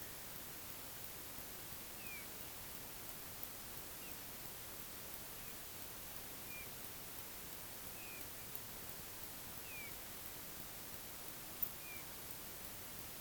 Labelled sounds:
Eurasian Bullfinch (Pyrrhula pyrrhula)